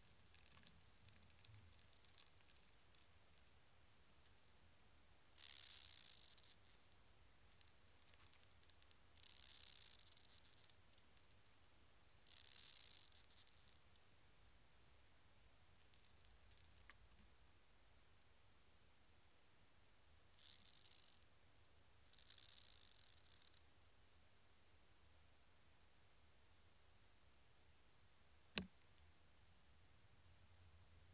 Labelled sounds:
Stripe-winged Grasshopper (Stenobothrus lineatus)